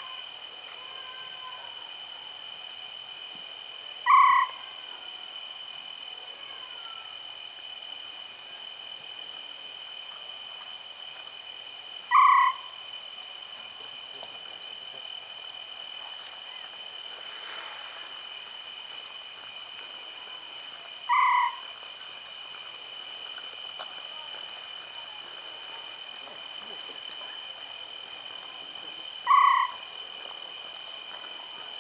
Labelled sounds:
Arabian Scops Owl (Otus pamelae)
- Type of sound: song